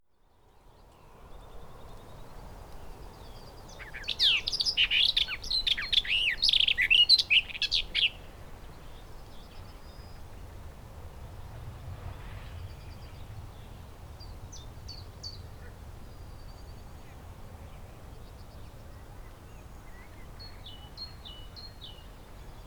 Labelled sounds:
Barred Warbler (Curruca nisoria)
- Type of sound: song
- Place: Polanica-Zdrój, kłodzki, Województwo dolnośląskie, Poland
- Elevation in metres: 380
- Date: 2019-05-04 10:15